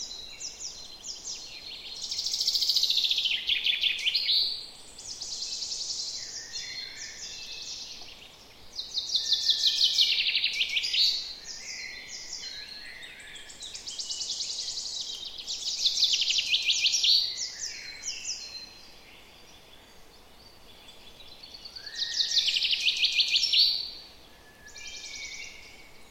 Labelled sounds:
Common Chaffinch (Fringilla coelebs)
- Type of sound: song